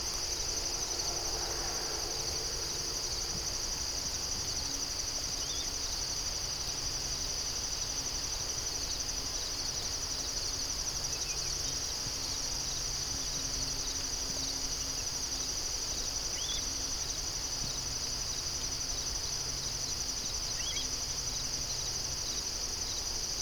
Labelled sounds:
American Golden Plover (Pluvialis dominica)
- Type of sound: flight call
- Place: Holden, Worcester County, Massachusetts, United States
- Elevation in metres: 240
- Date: 2015-09-11 08:00
- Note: Flyby American Golden-plover; unseen but present in this location for about a week. A drying reservoir has produced good shorebird habitat here. This is an uncommon bird at best in this area in fall migration